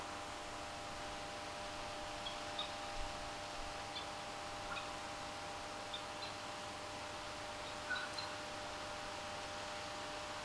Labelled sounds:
Little Owl (Athene noctua)
- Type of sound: nocturnal flight call
- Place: Aljarafe (near Sanlúcar la Mayor), Sevilla, Andalucía, Spain
- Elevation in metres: 140
- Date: 2023-02-22 00:10
- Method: in the hand